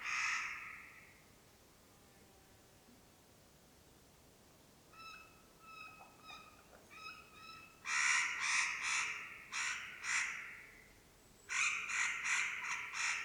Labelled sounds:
Spotted Nutcracker (Nucifraga caryocatactes)
- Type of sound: call